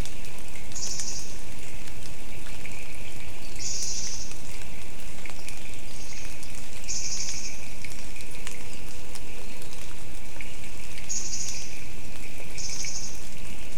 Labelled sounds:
Black-and-orange Flycatcher (Ficedula nigrorufa)
- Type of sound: call